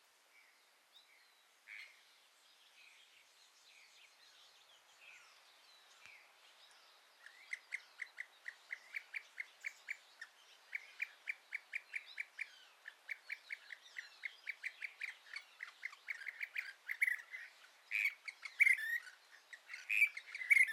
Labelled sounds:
Brown-crested Flycatcher (Myiarchus tyrannulus)
- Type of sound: call